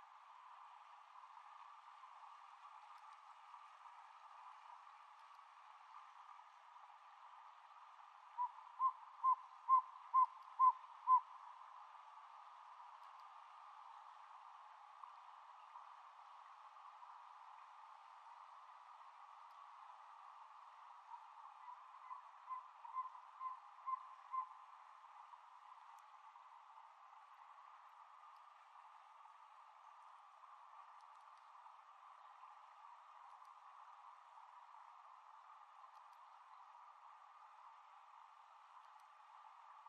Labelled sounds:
Mountain Pygmy Owl (Glaucidium gnoma)
- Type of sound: song